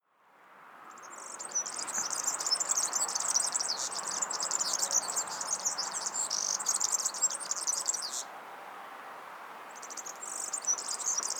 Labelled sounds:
European Serin (Serinus serinus)
- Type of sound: song
- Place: Alba-la-Romaine, Ardèche, Auvergne-Rhône-Alpes [Localisation communale], France
- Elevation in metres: 200
- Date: 2020-03-27 12:00
- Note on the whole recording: MixPre 3 II / SennheiserME66-K6 ; High Pass Filter 3000Hz 6db